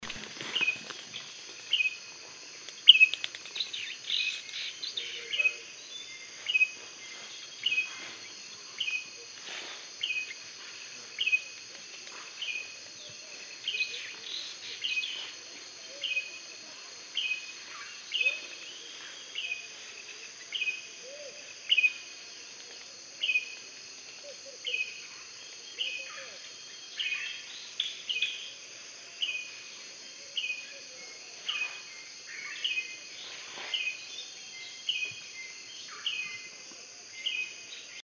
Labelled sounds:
Miombo Wren-Warbler (Calamonastes undosus)
- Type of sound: song
- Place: Mwekera College Forest, Copperbelt Province, Zambia
- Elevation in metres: 1200
- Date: 2021-12-09